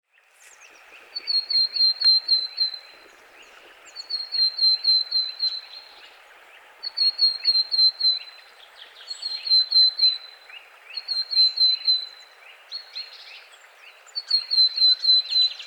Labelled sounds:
Willow Tit (Poecile montanus)
- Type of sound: song
- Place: Gmina Dzierzgowo, Mława County, mazowieckie, Poland
- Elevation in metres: 160
- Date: 2016-04-01 10:00